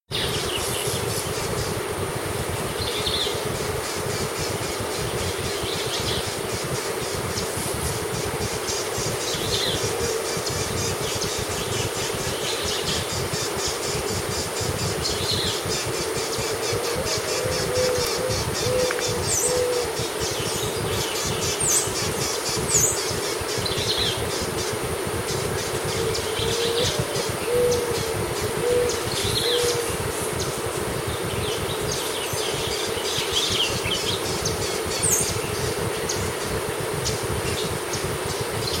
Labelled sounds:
Bell's Vireo (Vireo bellii)
- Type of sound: alarm call, song
- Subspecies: arizonae
- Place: Bill Williams River National Wildlife Refuge, Mohave County, Arizona, United States
- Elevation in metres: 170
- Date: 2015-07-31 07:30